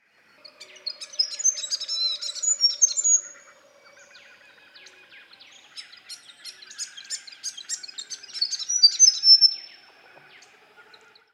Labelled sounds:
Grey Fantail (Rhipidura albiscapa)
- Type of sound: song
- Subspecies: alisteri
- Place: Genowlan Rd, Glen Alice, New South Wales, Australia
- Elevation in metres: 320
- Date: 2014-11-04 08:30